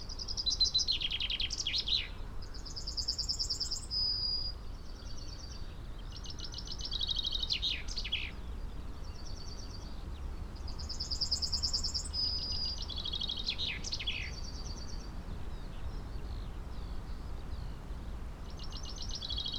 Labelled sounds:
Common Chaffinch (Fringilla coelebs)
- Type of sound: song